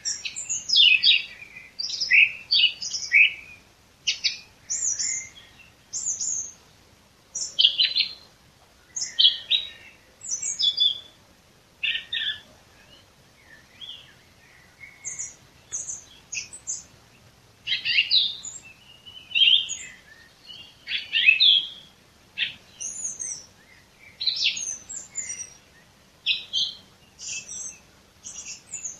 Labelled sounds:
Song Thrush (Turdus philomelos)